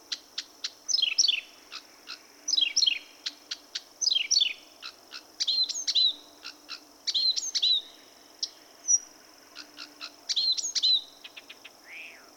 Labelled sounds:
Blyth's Reed Warbler (Acrocephalus dumetorum)